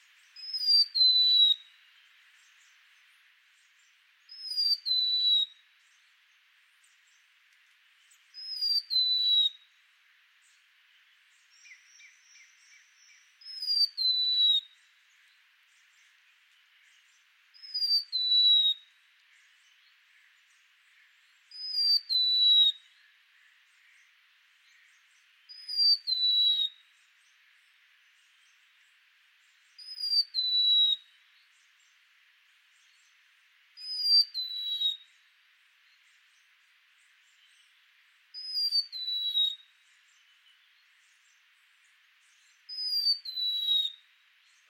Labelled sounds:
Buff-breasted Mountain Tanager (Dubusia taeniata)
- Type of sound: song
- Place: Dusky-starfrontlet Reserve. Urrao. Antioquia, Colombia
- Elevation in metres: 3500
- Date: 2017-01-08 15:00